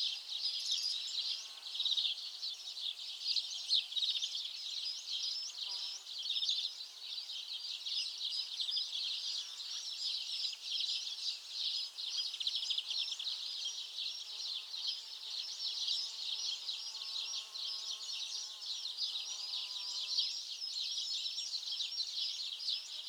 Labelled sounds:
Spanish Sparrow (Passer hispaniolensis)